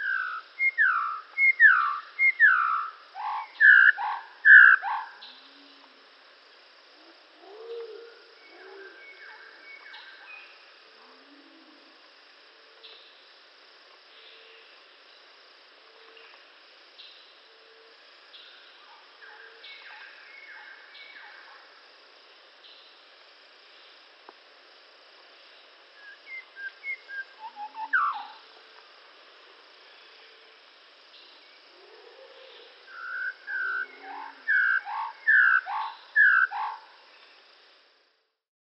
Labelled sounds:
Andaman Shama (Copsychus albiventris)
- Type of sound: song